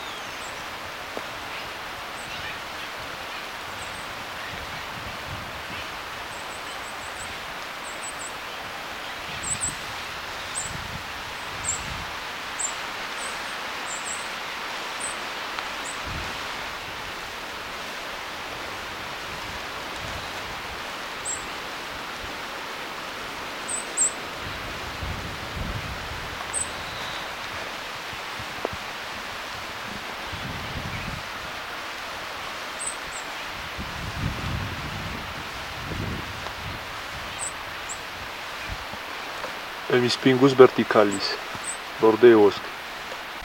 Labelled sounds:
Black-headed Hemispingus (Pseudospingus verticalis)
- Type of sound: call
- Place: Finca La Judea, Vereda Pedregales Alto, Génova, Quindio, Colombia
- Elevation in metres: 3200
- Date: 2009-04-10 07:25
- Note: OHM059B. 3051. Dos individuos en arbustos altos en borde de bosque. 20m del mic